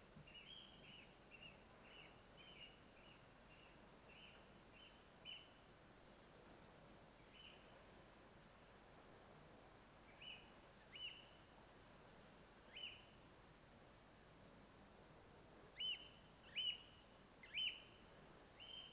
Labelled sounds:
Eurasian Oystercatcher (Haematopus ostralegus)